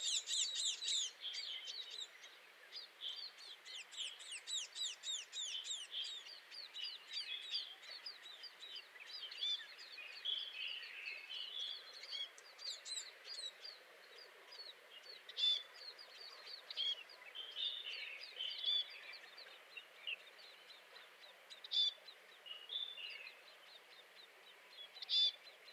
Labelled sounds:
Scaly-breasted Munia (Lonchura punctulata)
- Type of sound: begging call